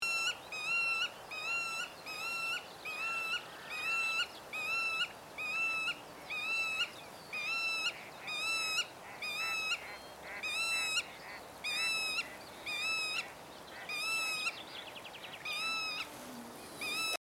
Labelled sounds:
Black-tailed Godwit (Limosa limosa)
- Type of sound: call
- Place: Taguküla, Käina Parish, Hiiumaa, Estonia
- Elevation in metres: 0
- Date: 2014-05-15 06:00